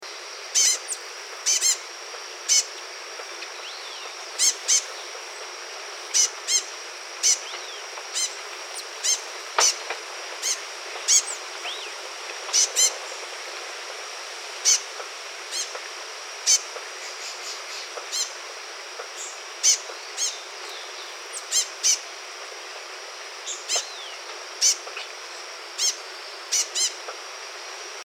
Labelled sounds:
Rufous-headed Tanager (Hemithraupis ruficapilla)
- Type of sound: call
- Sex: female, male
- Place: São Roque de Minas, São Roque de Minas, Minas Gerais, Brazil
- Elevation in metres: 850
- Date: 2015-12-19 08:00